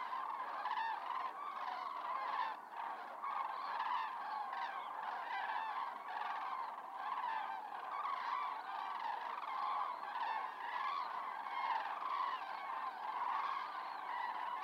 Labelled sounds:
Common Crane (Grus grus)